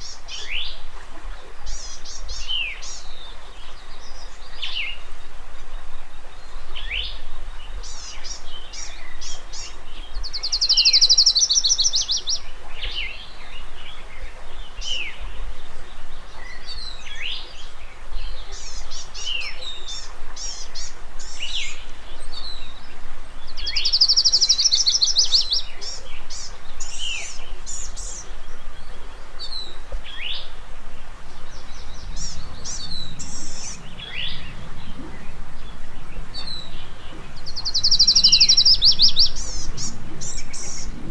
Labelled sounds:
Lucy's Warbler (Leiothlypis luciae)
- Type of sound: song